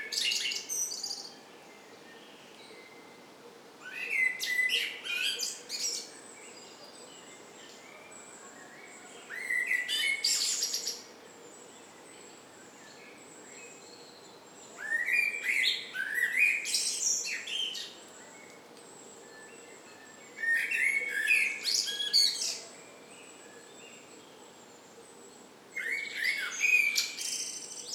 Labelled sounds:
Common Blackbird (Turdus merula)
- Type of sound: song